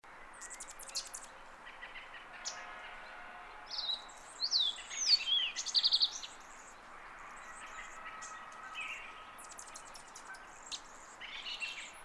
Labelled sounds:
Sooty Fox Sparrow (Passerella unalaschcensis)
- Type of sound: song
- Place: Swan Lake, Victoria, Vancouver Island, BC, Canada
- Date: 2012-09-30 08:26